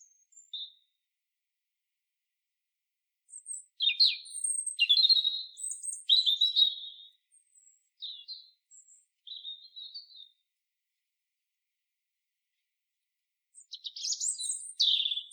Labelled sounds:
European Robin (Erithacus rubecula)
- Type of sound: song